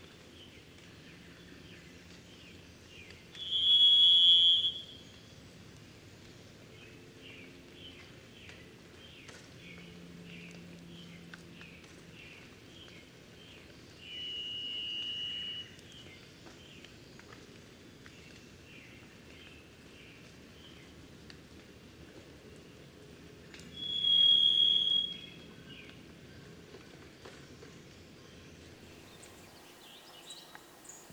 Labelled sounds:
Varied Thrush (Ixoreus naevius)
- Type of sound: song